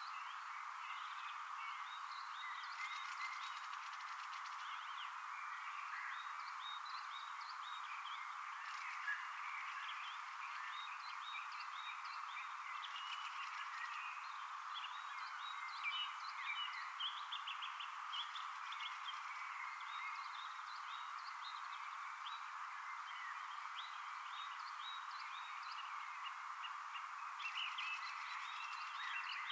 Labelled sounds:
Mistle Thrush (Turdus viscivorus)